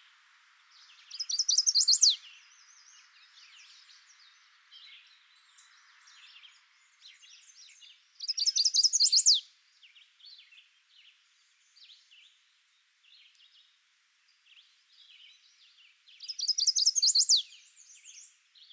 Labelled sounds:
Chestnut-sided Warbler (Setophaga pensylvanica)
- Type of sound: song